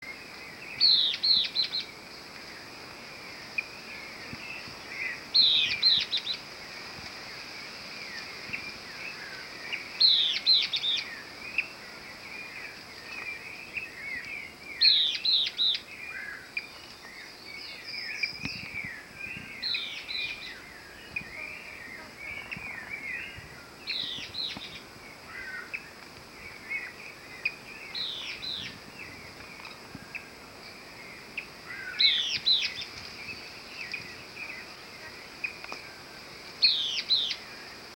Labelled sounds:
Euler's Flycatcher (Lathrotriccus euleri)
- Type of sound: song?
- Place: Dunas, área de proteção ambiental, Las Acácias - Pelotas, Rio Grande do Sul, Brazil
- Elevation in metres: 0
- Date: 2007-11-25 14:00